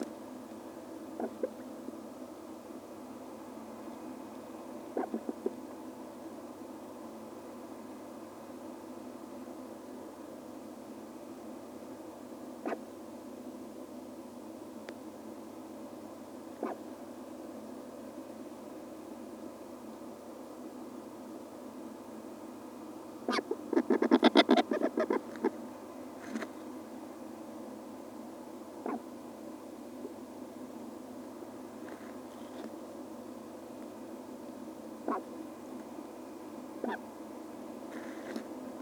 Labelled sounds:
Snow Petrel (Pagodroma nivea)
- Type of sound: call
- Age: adult, nestling
- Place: Troll Station, Norway, Antarctica
- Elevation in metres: 1300
- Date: 2020-02-13 00:00
- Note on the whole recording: Zoom H5 and EM-172 in stereo overnighted 24h in colony with chicks in burrow